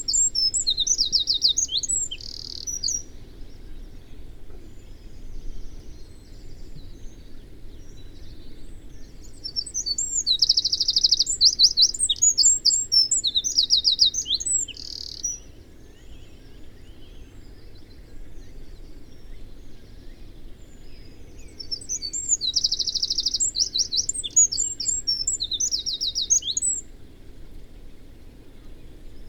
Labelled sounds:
Eurasian Wren (Troglodytes troglodytes)
- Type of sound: song
- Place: Argyll and Bute, Scotland, United Kingdom
- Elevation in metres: 30
- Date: 2018-05-22 05:20